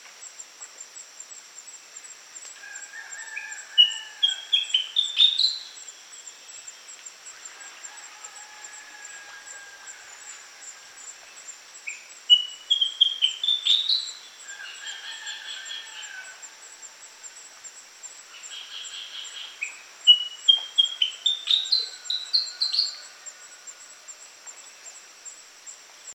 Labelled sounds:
Willie Wagtail (Rhipidura leucophrys)
- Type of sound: song